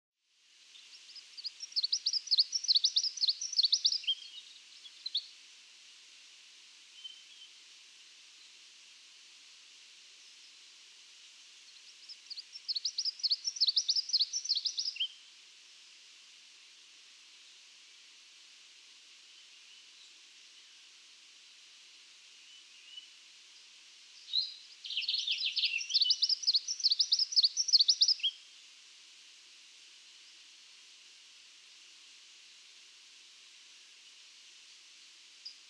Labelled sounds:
Victorin's Warbler (Cryptillas victorini)